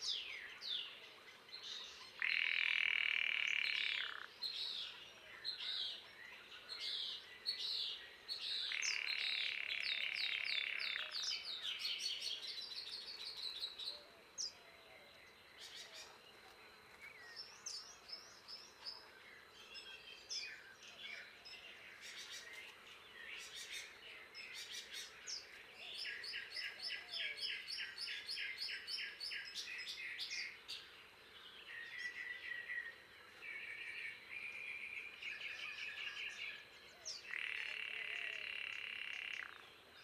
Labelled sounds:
Green Jay (Cyanocorax luxuosus)
- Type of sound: call